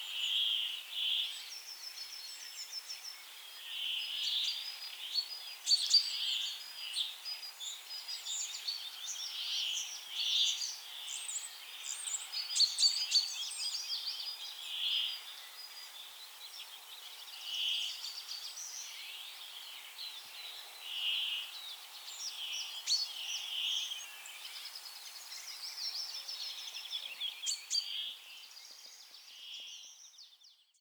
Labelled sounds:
Brambling (Fringilla montifringilla)